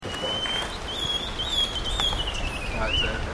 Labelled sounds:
Brown-billed Scythebill (Campylorhamphus pusillus)
- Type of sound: song
- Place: Altos del Maria, Panama
- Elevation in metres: 1000
- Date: 2009-02-26 10:00
- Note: Truncated due to human interference